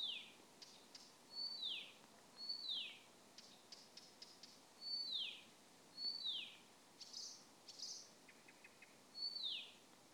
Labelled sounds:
Blyth's Reed Warbler (Acrocephalus dumetorum)
- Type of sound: song